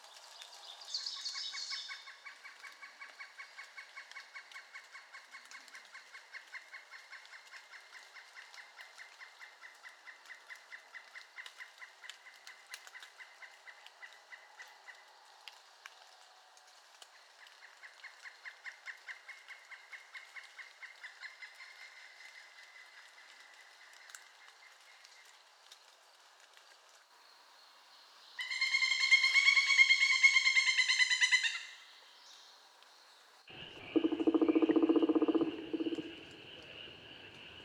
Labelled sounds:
Pileated Woodpecker (Dryocopus pileatus)
- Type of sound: call, drumming
- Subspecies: pileatus
- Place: Koomer Ridge Campground, Daniel Boone NF, Kentucky, United States
- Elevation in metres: 380
- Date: 2023-05-12 16:32